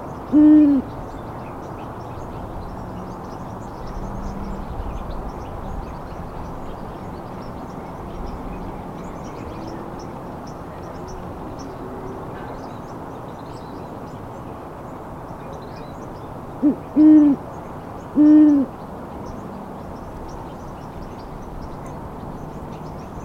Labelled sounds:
Great Horned Owl (Bubo virginianus)
- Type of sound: song